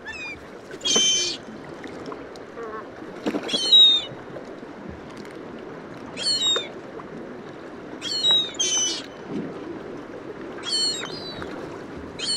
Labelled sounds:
Yellow-legged Gull (Larus michahellis)
- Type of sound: call